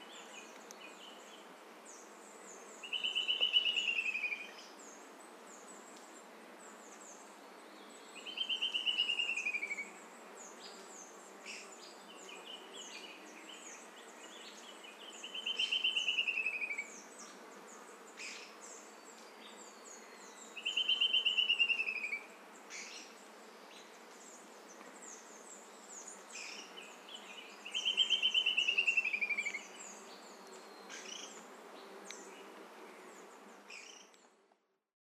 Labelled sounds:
Rufous-backed Antvireo (Dysithamnus xanthopterus)
- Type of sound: song